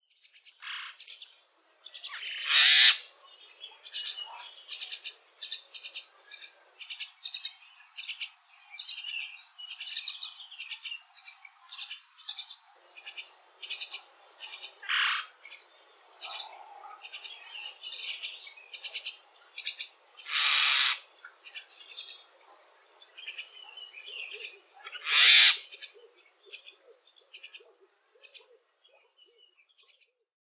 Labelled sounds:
Common Myna (Acridotheres tristis)
- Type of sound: call
- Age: juvenile
- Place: City of Matlosana (near Klerksdorp), Southern DC, North West, South Africa
- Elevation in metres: 1300
- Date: 2022-02-18 08:30
- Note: Juvenile begging and sounds of adults